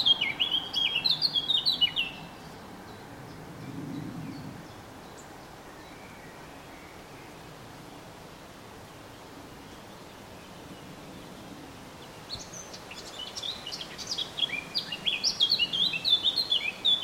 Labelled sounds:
Eurasian Blackcap (Sylvia atricapilla)